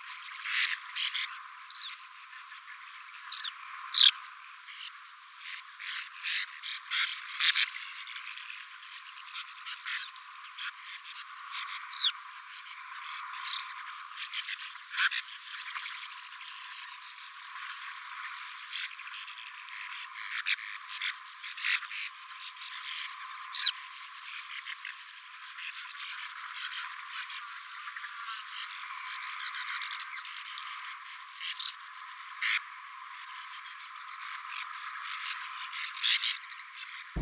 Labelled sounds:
Pale Martin (Riparia diluta)